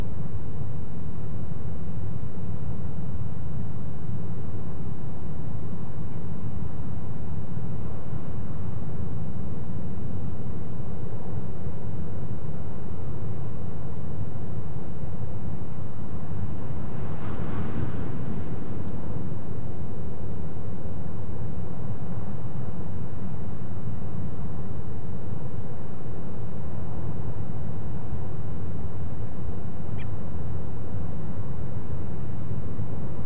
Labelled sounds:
Redwing (Turdus iliacus)
- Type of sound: flight call
- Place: Tory Island, County Donegal, County Donegal, Ireland
- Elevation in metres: 10
- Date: 2021-11-01 08:30